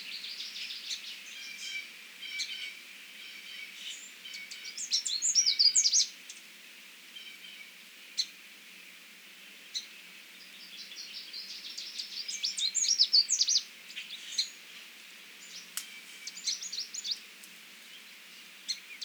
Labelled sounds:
Canada Warbler (Cardellina canadensis)